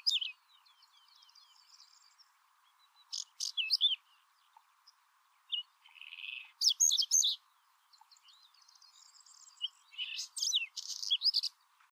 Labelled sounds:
Whinchat (Saxicola rubetra)
- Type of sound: song